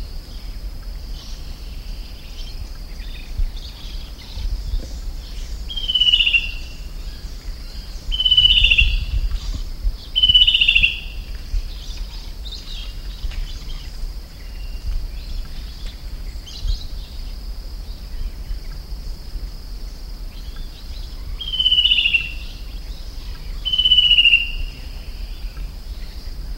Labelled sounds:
Chestnut-breasted Cuckoo (Cacomantis castaneiventris)
- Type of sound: song